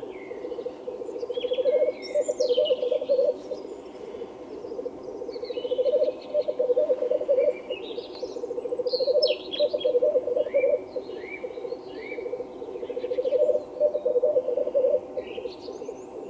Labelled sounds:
Black Grouse (Lyrurus tetrix)